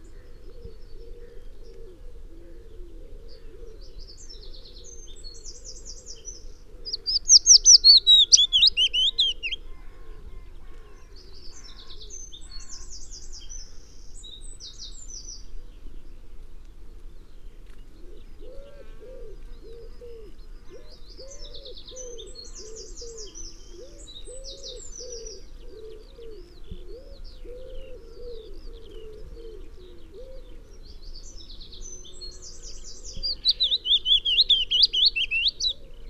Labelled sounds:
Willow Warbler (Phylloscopus trochilus)
- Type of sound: song